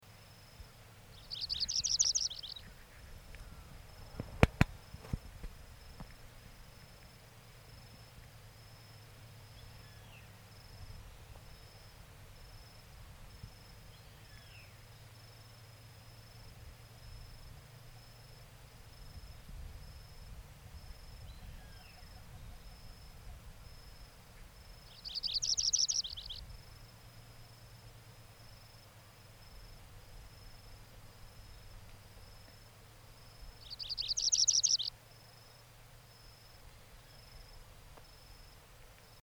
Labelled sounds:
Ochre-breasted Pipit (Anthus nattereri)
- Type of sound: song
- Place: Arantina, Minas Gerais, Brazil
- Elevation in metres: 1170
- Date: 2013-08-30 08:29